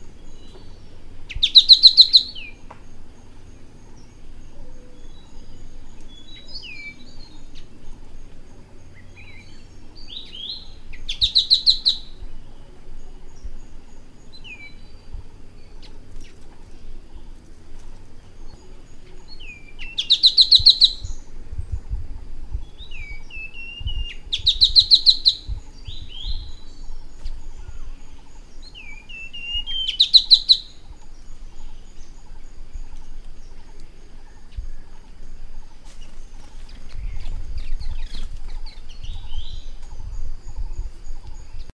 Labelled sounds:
Scaly-crowned Babbler (Malacopteron cinereum)